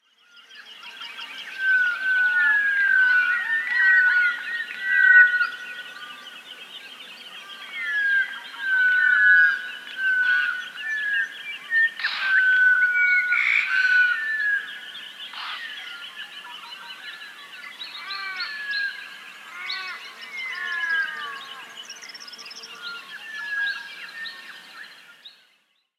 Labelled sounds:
White-winged Chough (Corcorax melanorhamphos)
- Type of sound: call, song
- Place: Gluepot, South Australia, Australia
- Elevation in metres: 70
- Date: 2016-08-31 08:30